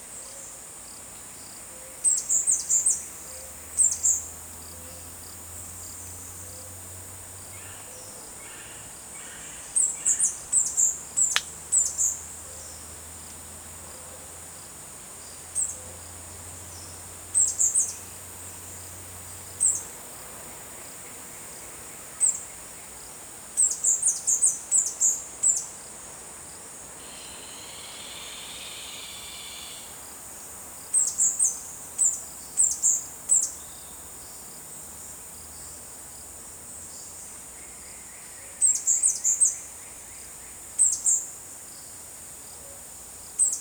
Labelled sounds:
Charming Hummingbird (Polyerata decora)
- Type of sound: song
- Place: Rincon, Osa, Puntarenas, Costa Rica
- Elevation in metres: 10
- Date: 2011-02-05 13:16
- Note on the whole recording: Individual perched approx. 3m height